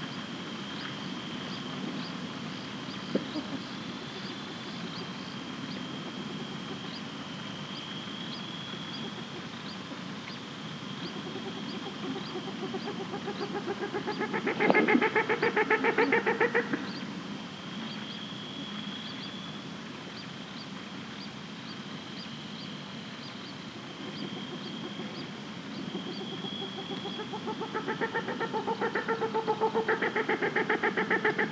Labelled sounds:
Grey Teal (Anas gracilis)
- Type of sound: call
- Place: Mount Wood Homestead area, Sturt NP, New South Wales, Australia
- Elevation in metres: 130
- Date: 2020-08-27 21:30